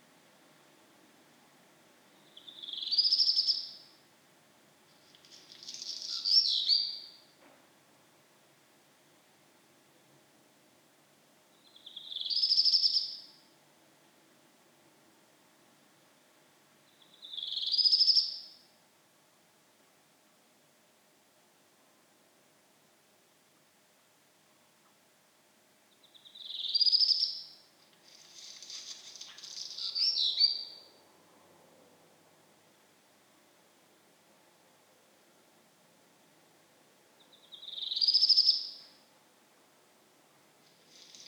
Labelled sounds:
Black Redstart (Phoenicurus ochruros)
- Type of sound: song